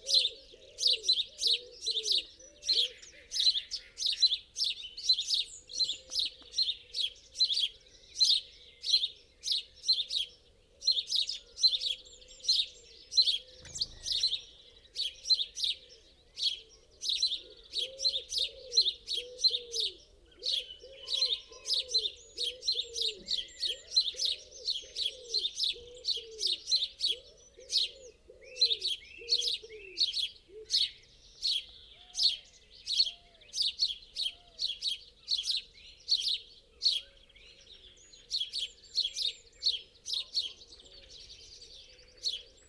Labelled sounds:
House Sparrow (Passer domesticus)
- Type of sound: call